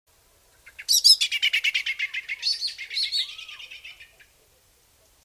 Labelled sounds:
Common Blackbird (Turdus merula)
- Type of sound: flight call
- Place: dehesa puñana, puebla del río, sevilla, andalucía, Spain
- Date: 2016-03-08
- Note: El ecosistema consiste en una serie de viejos acebuches alrededor de cuyos pies hay macizos de lentiscos y otro matorral mediterráneo. Además hay un gran tomillar y romeral que prospera en el suelo arenoso. Aquí se encuentra la mayor población de mochuelos de Sevilla y Huelva. El ganado extensivo, que normalmente es una carga excesiva para el terreno, está aquí representado en su justa medida para beneficiar el ecosistema. Estas grabaciones contenían y aún mantienen bastante ruido humano de fondo que se ha limpiado en la medida de lo posible con filtrajes